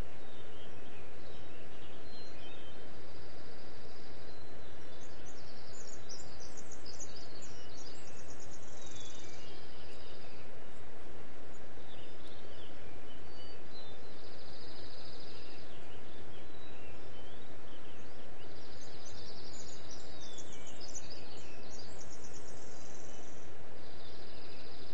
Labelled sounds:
Pacific Wren (Troglodytes pacificus)
- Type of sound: song